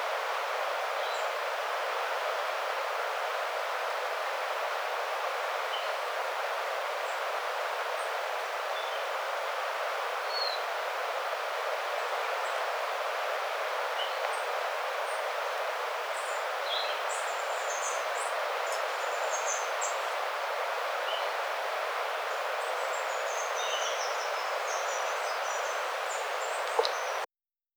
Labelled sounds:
Peruvian Antpitta (Grallaricula peruviana)
- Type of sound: song